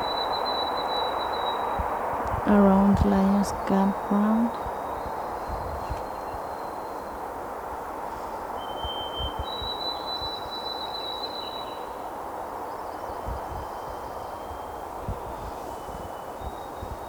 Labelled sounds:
White-throated Sparrow (Zonotrichia albicollis)